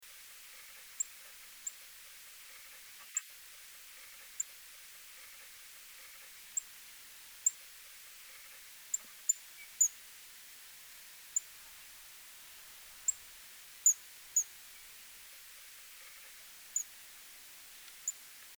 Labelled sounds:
Black-throated Sparrow (Amphispiza bilineata)
- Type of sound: call
- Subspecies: deserticola
- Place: Brewsters Ridge, Mesa Co., Colorado, United States
- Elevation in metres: 1500
- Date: 2015-04-23 07:27